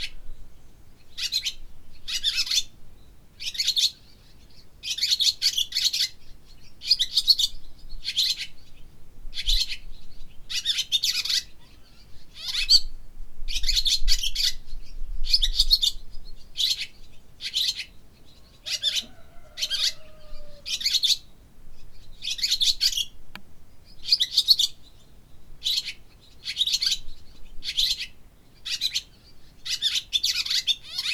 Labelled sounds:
Barn Swallow (Hirundo rustica)
- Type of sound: call